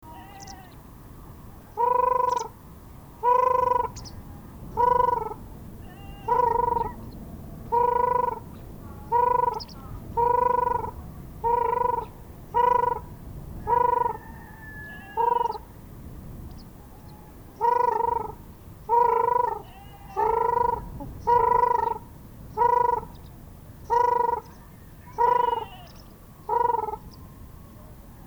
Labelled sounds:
Ruddy Shelduck (Tadorna ferruginea)
- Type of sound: call
- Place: Tata, Guelmim-Es Semara, Morocco
- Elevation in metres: 480
- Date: 2000-03-09 10:30